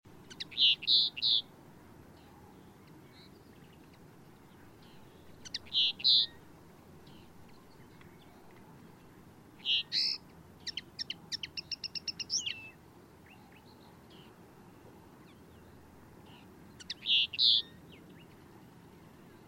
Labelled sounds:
Common Linnet (Linaria cannabina)
- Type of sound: call, song
- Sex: male
- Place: Serra de Rubió, Anoia, Catalunya, Spain
- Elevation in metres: 800
- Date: 2016-06-27 08:50